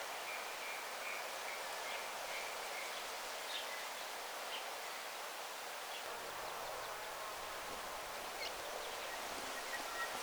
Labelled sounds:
Crested Bellbird (Oreoica gutturalis)
- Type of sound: song